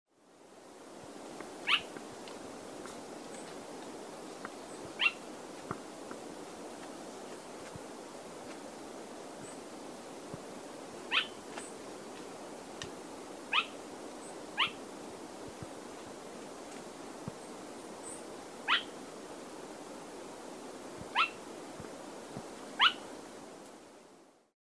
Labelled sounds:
Blackish Tapaculo (Scytalopus latrans)
- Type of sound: song
- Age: adult
- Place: Cerro Tomagato, Zaruma, El Oro, Ecuador
- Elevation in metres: 2500
- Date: 2019-08-10 09:00